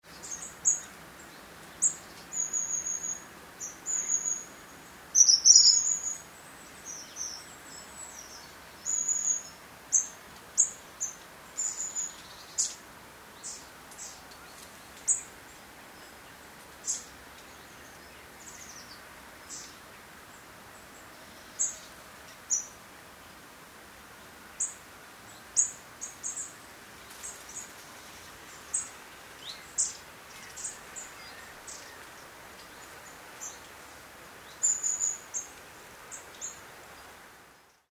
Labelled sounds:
Long-tailed Tit (Aegithalos caudatus)
- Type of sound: call
- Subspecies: europaeus
- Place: Horstlaan, Oranjepolder, Voorschoten, ZH, Netherlands
- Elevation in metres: -0
- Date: 2011-08-02 07:15
- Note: Various calls of a small flock. [52.114, 4.421]